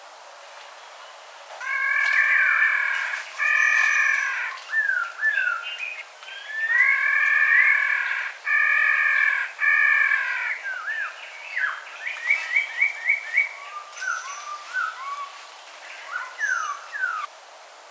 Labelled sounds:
Chestnut-backed Laughingthrush (Pterorhinus nuchalis)
- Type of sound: call, duet, song
- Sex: female, male
- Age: adult
- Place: Tinsukia (near Digboi), Upper Assam Division, Assam, India
- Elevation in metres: 190
- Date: 2024-02-10 08:00
- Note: two birds, one of which giving harsh drawn-out calls, the other one singing away